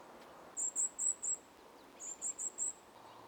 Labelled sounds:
Goldcrest (Regulus regulus)
- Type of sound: call
- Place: Saint-Léger-en-Yvelines, Yvelines, Île-de-France, France
- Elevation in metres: 130
- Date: 2021-02-13 08:00